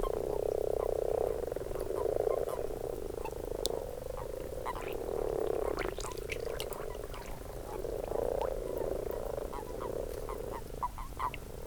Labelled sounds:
Common Frog (Rana temporaria)
- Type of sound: advertisement call